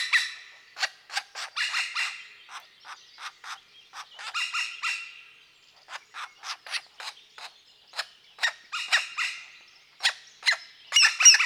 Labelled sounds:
European Green Woodpecker (Picus viridis)